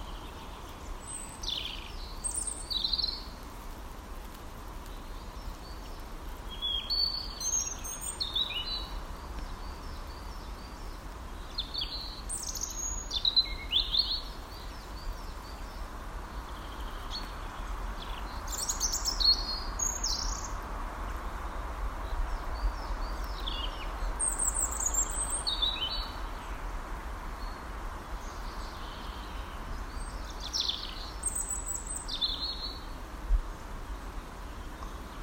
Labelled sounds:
European Robin (Erithacus rubecula)
- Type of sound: song